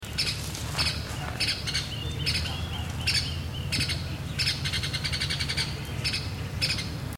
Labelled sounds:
Yellow-crowned Woodpecker (Leiopicus mahrattensis)
- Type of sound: alarm call
- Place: Sekong, Siem Pang, Steung Treng Province, Cambodia
- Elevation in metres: 100
- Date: 2017-03-21 12:00